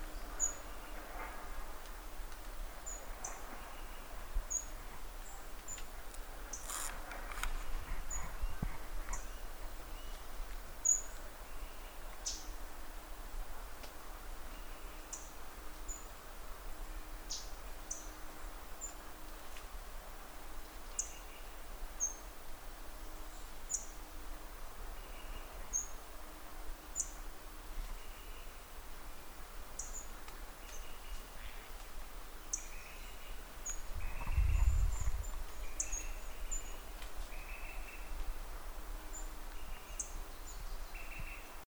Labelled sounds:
Pacific-slope Flycatcher (Empidonax difficilis)
- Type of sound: call